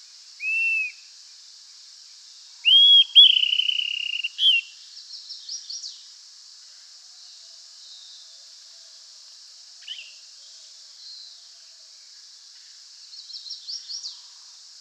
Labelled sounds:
Dusky-capped Flycatcher (Myiarchus tuberculifer)
- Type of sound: call